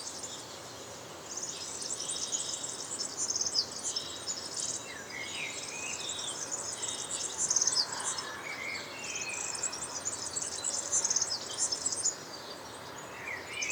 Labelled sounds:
European Serin (Serinus serinus)
- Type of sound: song